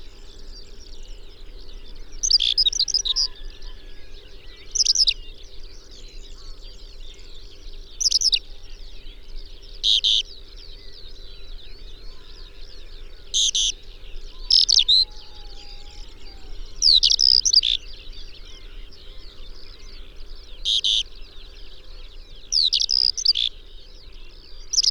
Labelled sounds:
Eurasian Skylark (Alauda arvensis)
- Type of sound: song